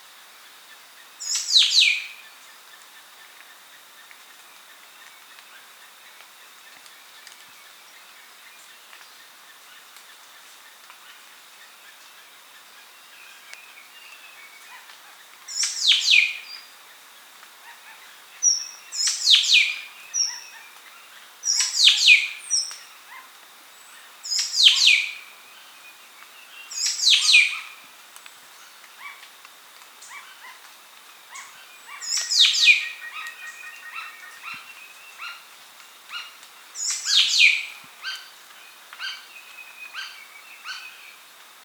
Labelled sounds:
Malia (Malia grata)
- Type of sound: call